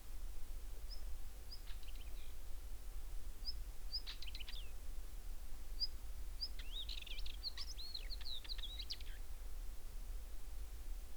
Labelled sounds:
Northern Wheatear (Oenanthe oenanthe)
- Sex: male
- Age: adult
- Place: Kristinelund, Mörbylånga Municipality, Kalmar län, Sweden
- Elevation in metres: 20
- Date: 2022-05-16 02:13
- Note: Northern Wheatear calling & singing at 02:13hrs